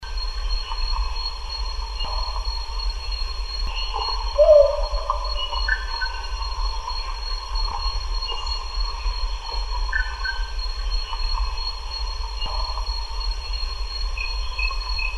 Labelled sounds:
Serendib Scops Owl (Otus thilohoffmanni)
- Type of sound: call
- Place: Sinharaja, Sri Lanka
- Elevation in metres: 600
- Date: 2005-12-13 21:00